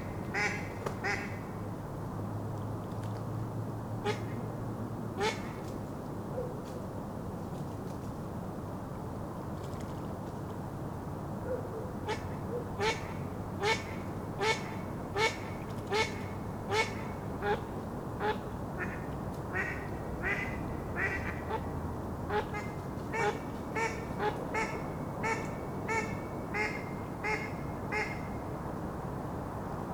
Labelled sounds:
Mallard (Anas platyrhynchos)
- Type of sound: autumn call